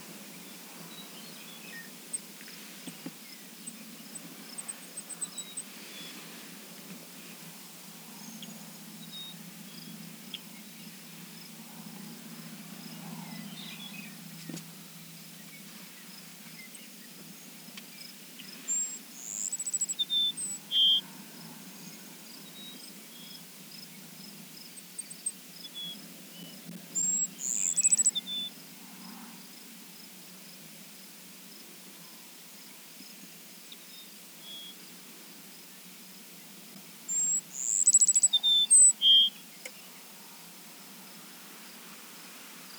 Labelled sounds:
Cassin's Sparrow (Peucaea cassinii)